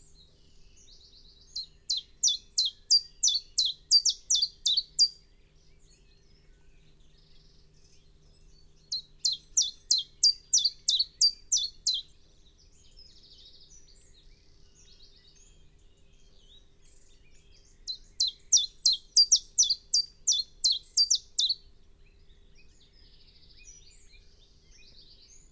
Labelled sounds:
Common Chiffchaff (Phylloscopus collybita)
- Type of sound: song